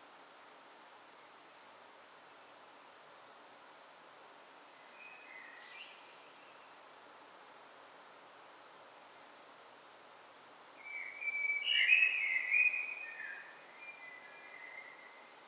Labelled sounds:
Common Blackbird (Turdus merula)
- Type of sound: song